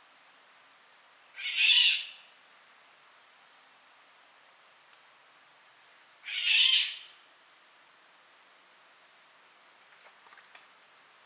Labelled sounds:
Eurasian Golden Oriole (Oriolus oriolus)
- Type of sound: call